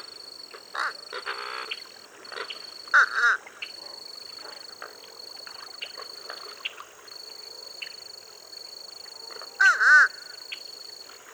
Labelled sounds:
Fish Crow (Corvus ossifragus)
- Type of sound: call